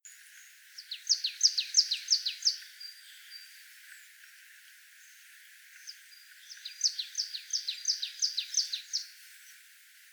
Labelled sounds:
Marsh Tit (Poecile palustris)
- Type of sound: song
- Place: Driebergen-Rijsenburg, Utrechtse Heuvelrug, Utrecht, Netherlands
- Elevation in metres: 10
- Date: 2014-02-19 15:30